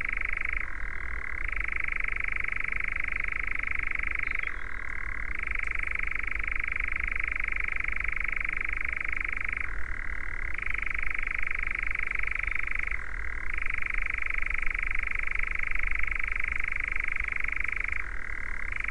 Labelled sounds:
European Nightjar (Caprimulgus europaeus)
- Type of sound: song